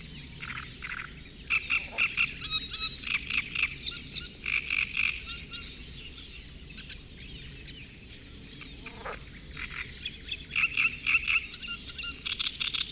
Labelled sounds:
Marsh Frog (Pelophylax ridibundus)
- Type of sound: advertisement call